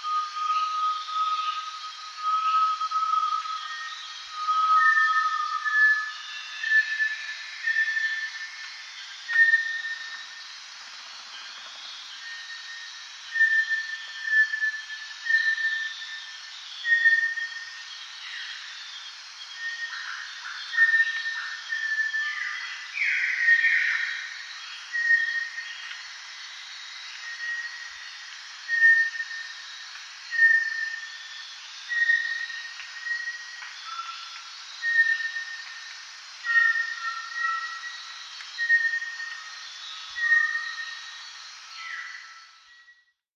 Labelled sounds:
Bartlett's Tinamou (Crypturellus bartletti)
- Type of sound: song